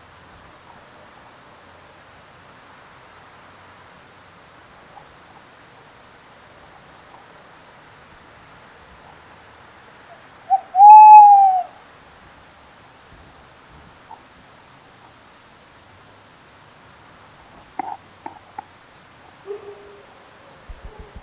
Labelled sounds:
Tawny Owl (Strix aluco)
- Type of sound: call